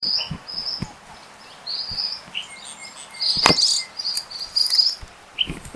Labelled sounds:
Ashy Minivet (Pericrocotus divaricatus)
- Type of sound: flight call
- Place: English Garden (near Bangkok), Prawet, Krung Thep Maha Nakhon, Thailand
- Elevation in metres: 0
- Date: 2024-04-02 07:30